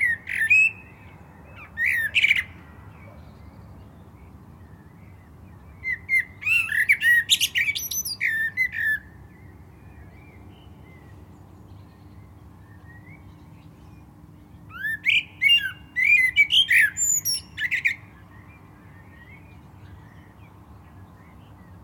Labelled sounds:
Common Blackbird (Turdus merula)
- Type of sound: song